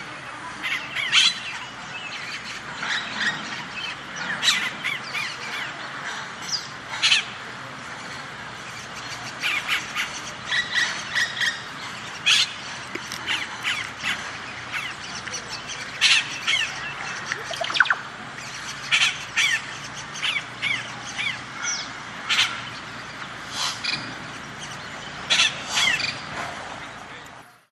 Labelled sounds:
Yellow-rumped Cacique (Cacicus cela)